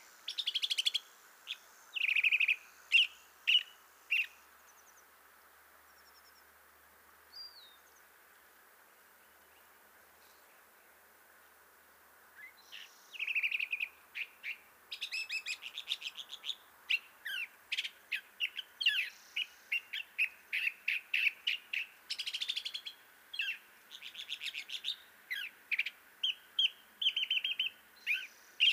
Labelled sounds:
California Thrasher (Toxostoma redivivum)
- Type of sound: song